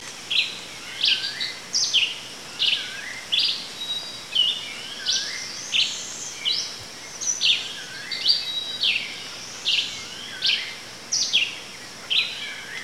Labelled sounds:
Yellow-green Vireo (Vireo flavoviridis)
- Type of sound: song
- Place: Gomez Farias area, Tamaulipas, Mexico
- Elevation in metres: 100
- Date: 2000-06-05 10:00
- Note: ID certainty 100%. (Archiv. tape 104 side A track 40 seq. A)